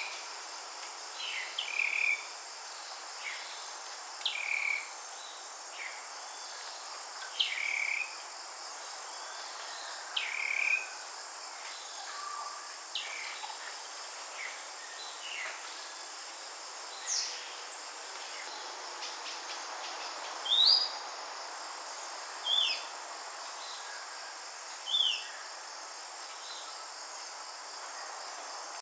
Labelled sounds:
Dark-necked Tailorbird (Orthotomus atrogularis)